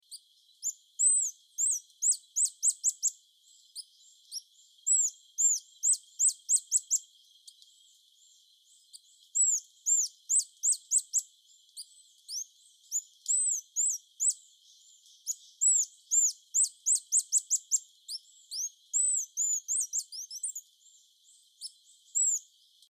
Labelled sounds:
Reddish Hermit (Phaethornis ruber)
- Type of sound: song
- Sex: male
- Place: Contagem, Minas Gerais, Brazil
- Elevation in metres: 900
- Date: 2011-06-24 08:00